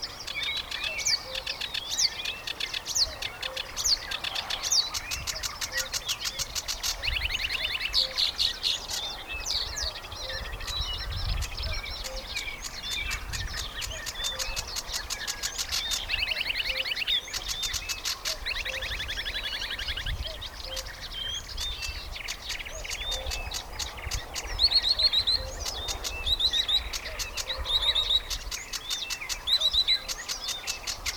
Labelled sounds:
Sedge Warbler (Acrocephalus schoenobaenus)
- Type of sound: song